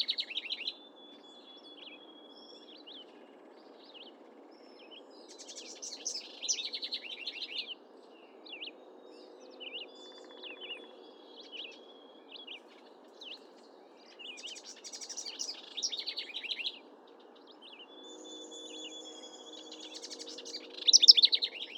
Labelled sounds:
House Wren (Troglodytes aedon)